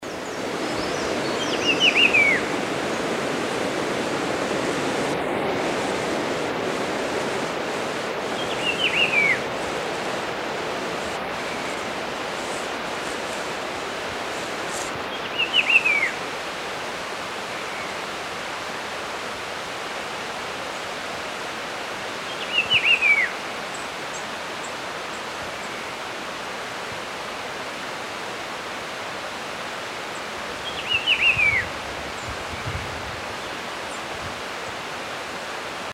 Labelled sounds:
Black-billed Peppershrike (Cyclarhis nigrirostris)
- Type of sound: song
- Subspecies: nigrirostris
- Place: Colombia Antioquia: Páramo de Frontino, Colombia
- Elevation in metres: 2600
- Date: 2004-08-16 09:10